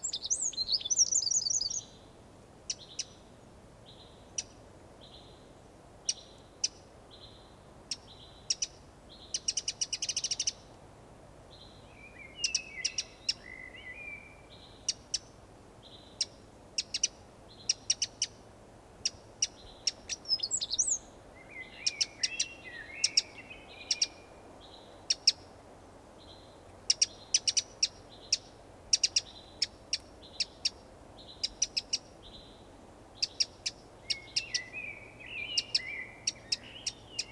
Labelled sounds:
Eurasian Wren (Troglodytes troglodytes)